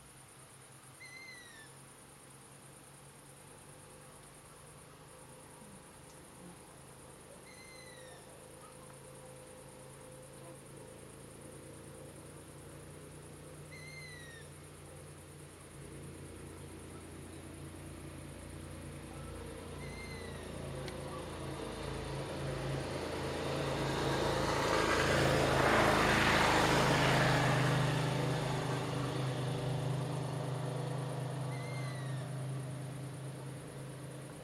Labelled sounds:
Long-eared Owl (Asio otus)
- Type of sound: begging call